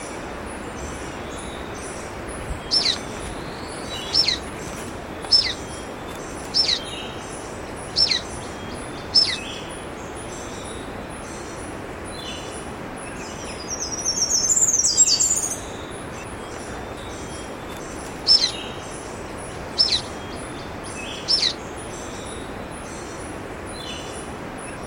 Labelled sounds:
Golden-crowned Flycatcher (Myiodynastes chrysocephalus)
- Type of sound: song
- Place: La Mucuy, Sierra Nevada NP, Merida, Venezuela
- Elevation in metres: 1700
- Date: 2000-05-02 00:00